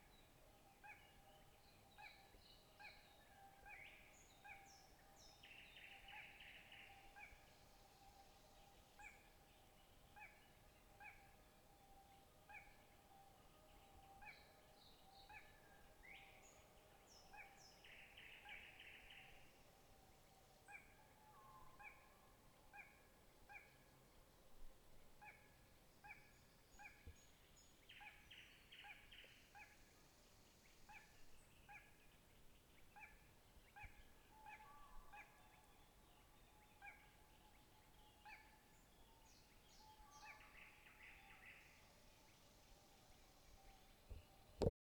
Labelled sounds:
Little Crake (Zapornia parva)
- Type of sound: song